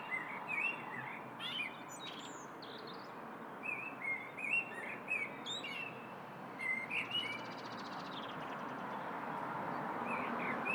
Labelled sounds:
Common Blackbird (Turdus merula)
- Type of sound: song